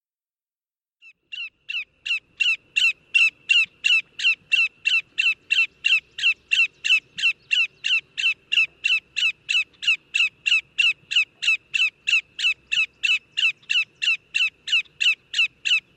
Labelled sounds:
Greater Yellowlegs (Tringa melanoleuca)
- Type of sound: alarm call
- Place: Fraser-Fort George C, Fraser-Fort George, British Columbia, Canada
- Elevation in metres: 850
- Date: 2018-06-01 13:30
- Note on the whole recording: Bird at a picnic area at the discharge of a small lake. Alarm calls from the top of a mound started as soon as I exited the car